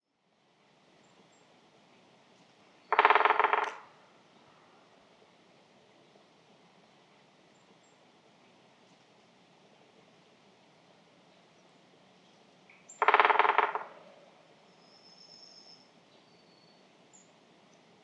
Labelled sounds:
Great Spotted Woodpecker (Dendrocopos major)
- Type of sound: drumming
- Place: Umeå stad, Västerbottens län, Sweden
- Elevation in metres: 10
- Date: 2024-03-31 08:00